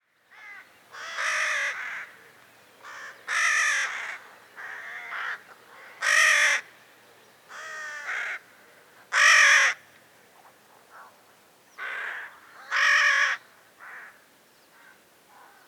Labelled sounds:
Rook (Corvus frugilegus)
- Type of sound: call, flight call
- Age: adult, juvenile
- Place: Gmina Goniądz (near Wroceń), Powiat moniecki, Podlaskie, Poland
- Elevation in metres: 120
- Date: 2021-07-15 04:40